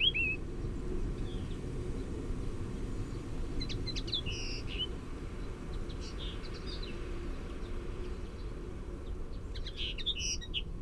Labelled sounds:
Willow Warbler (Phylloscopus trochilus)
- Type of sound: song